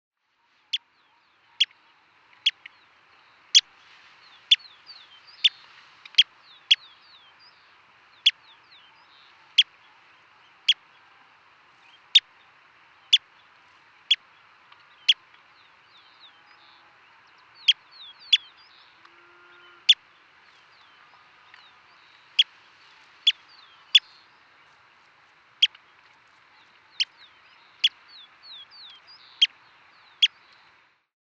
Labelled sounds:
Cordilleran Canastero (Asthenes modesta)
- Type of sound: call
- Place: Embalse El Yeso, Región Metropolitana, Chile
- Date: 2018-11-30 11:00